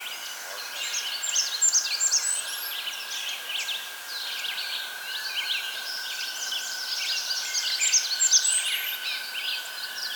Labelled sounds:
Blackburnian Warbler (Setophaga fusca)
- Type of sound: song
- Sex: male
- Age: adult
- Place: Patton Township (near Port Matilda), Centre County, Pennsylvania, United States
- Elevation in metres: 400
- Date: 2020-05-17 07:30